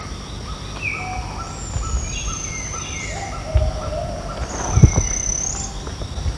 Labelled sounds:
Golden-crowned Spadebill (Platyrinchus coronatus)
- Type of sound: song
- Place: Cocha Cashu Biological Station, Manu National Park, Peru
- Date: 2001-08-24
- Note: two songs. Habitat: Evergreen lowland forest, Flood plain forest. Ref: CC4A40